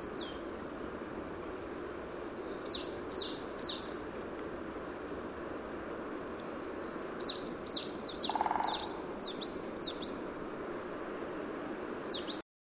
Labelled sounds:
Great Spotted Woodpecker (Dendrocopos major)
- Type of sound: drumming